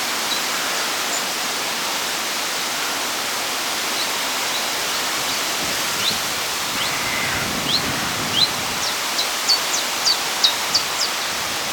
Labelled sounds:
Common Chiffchaff (Phylloscopus collybita)
- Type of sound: call, song
- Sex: male
- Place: Broadland District (near Haveringland), Norfolk, England, United Kingdom
- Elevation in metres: 40
- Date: 2022-10-01 09:00
- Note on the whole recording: More recordings of this bird at same time and location uploaded. Bird was in a conifer and quite mobile, was calling at first and then sang. High-pass filter used as was quite windy!